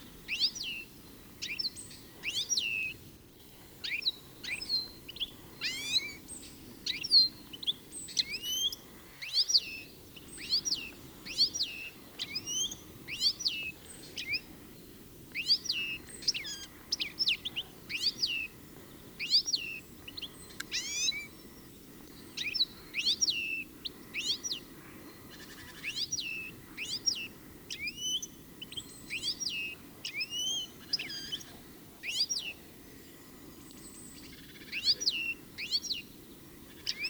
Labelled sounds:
European Goldfinch (Carduelis carduelis)
- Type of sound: call, song
- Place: Helgøya, Ringsaker, Hedmark, Norway
- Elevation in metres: 280
- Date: 2023-03-10 15:00